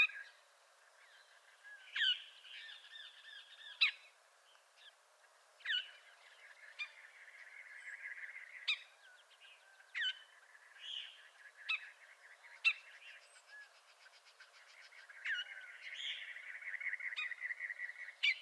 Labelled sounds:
Bullock's Oriole (Icterus bullockii)
- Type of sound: dawn calling